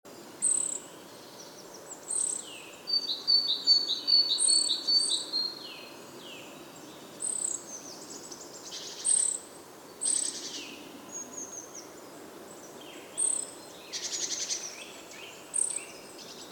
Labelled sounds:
Eurasian Nuthatch (Sitta europaea)
- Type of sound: call
- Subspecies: caesia
- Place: Netherlands Hulkesteinse Bos, Zeewolde, Netherlands
- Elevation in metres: -4
- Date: 2009-02-21 10:00